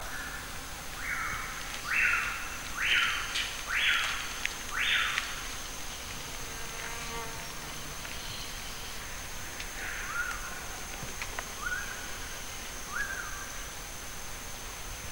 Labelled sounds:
Screaming Piha (Lipaugus vociferans)
- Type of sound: call
- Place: Carajás, Salobo area, Pará, Brazil
- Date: 2005-01-21 15:00
- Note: ID certainty 100%. (Archiv. tape 357 side A track 38 seq. B)